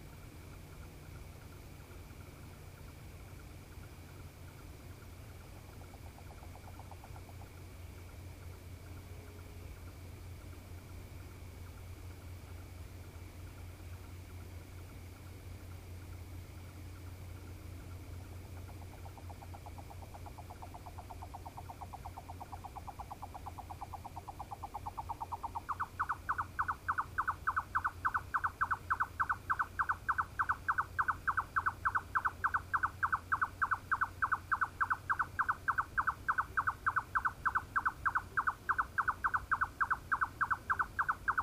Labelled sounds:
Red-necked Nightjar (Caprimulgus ruficollis)